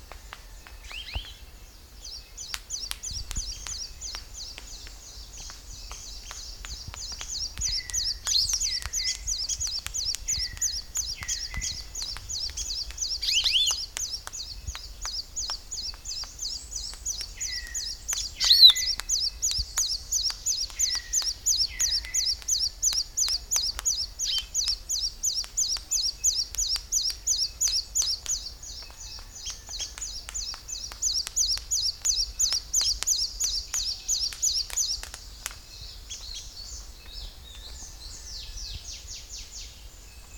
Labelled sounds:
Sao Tome Prinia (Prinia molleri)
- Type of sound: song